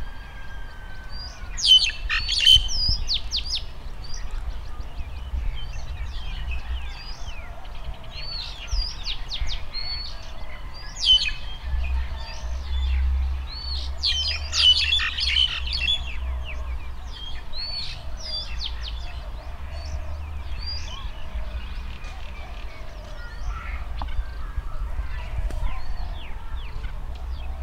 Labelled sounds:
Common Myna (Acridotheres tristis)
- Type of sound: song